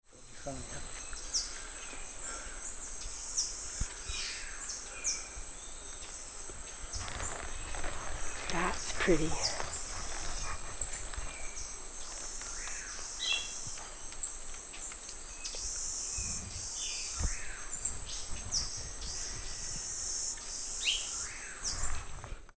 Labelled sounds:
Orange-billed Sparrow (Arremon aurantiirostris)
- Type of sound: call
- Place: El Puajil Preserve RN, Colombia
- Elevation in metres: 200
- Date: 2010-01-22 14:00
- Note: Same bird in 'song' recording from El Paujil on same date